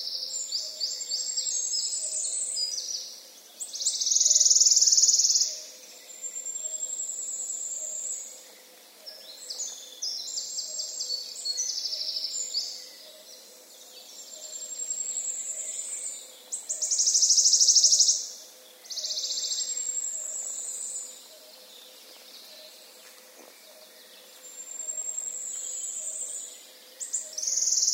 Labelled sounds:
Wood Warbler (Phylloscopus sibilatrix)
- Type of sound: song